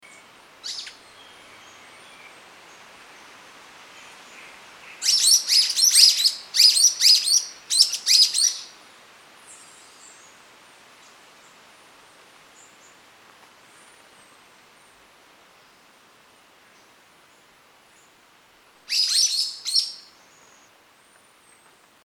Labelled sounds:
Golden-bellied Flycatcher (Myiodynastes hemichrysus)
- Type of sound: song
- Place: San Gerardo Biological Station, Guanacaste, Costa Rica
- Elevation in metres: 1200
- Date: 2019-02-08